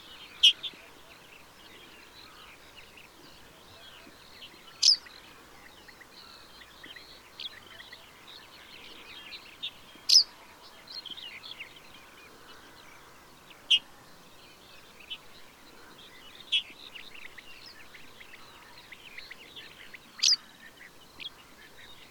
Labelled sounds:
Red-headed Bunting (Emberiza bruniceps)
- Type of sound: call
- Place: Karaguma, Kazakhstan
- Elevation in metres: 752
- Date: 2011-05-22 04:58